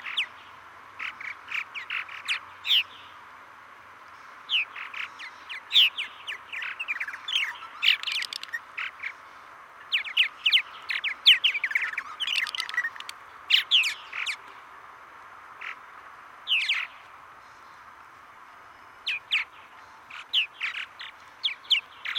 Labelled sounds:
Purple Martin (Progne subis)